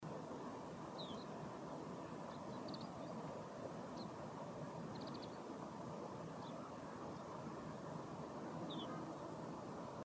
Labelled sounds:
Lapland Longspur (Calcarius lapponicus)
- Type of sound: nocturnal flight call
- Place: 浙江省海盐县北团, China
- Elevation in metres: 5
- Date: 2023-12-05 14:00